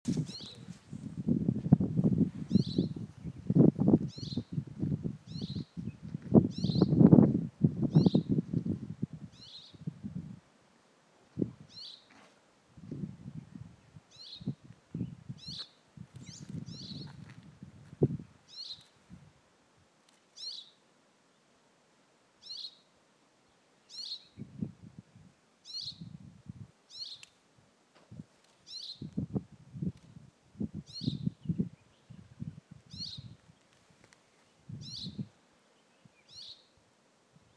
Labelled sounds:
Rock Sparrow (Petronia petronia)
- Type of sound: call
- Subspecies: intermedia
- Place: Aman Kutan, Kashkadarya Province, Uzbekistan
- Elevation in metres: 1600
- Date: 2015-05-25 08:00